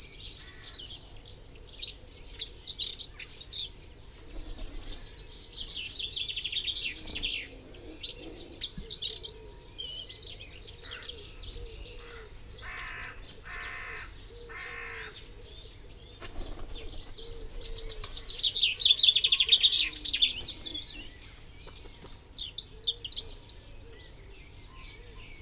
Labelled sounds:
Common Chaffinch (Fringilla coelebs)
- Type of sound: song
- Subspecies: coelebs
- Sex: male
- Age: adult
- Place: Ryedale District (near Helperthorpe), North Yorkshire, England, United Kingdom
- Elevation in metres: 80
- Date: 2024-03-31 06:57
- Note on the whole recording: Chaffinch song ... soundscape ... taken from time edited unattended extended recording ... background noise